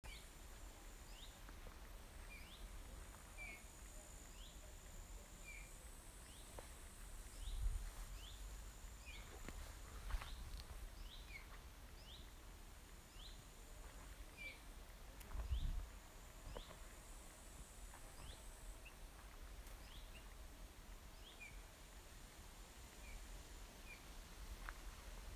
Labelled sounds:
Eurasian Bullfinch (Pyrrhula pyrrhula)
- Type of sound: call
- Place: Gmina Sękowa (near Sękowa), gorlicki, małopolskie, Poland
- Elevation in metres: 500
- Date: 2017-08-28 07:00